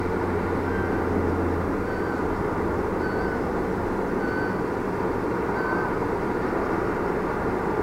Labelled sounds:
Great Spotted Cuckoo (Clamator glandarius)
- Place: Grabels, Hérault, Occitanie, France
- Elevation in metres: 100
- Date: 2021-03-01 21:00
- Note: Any idea?